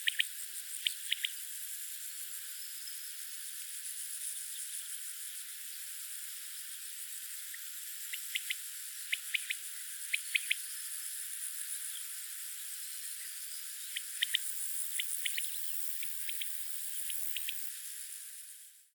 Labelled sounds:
Common Quail (Coturnix coturnix)
- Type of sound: song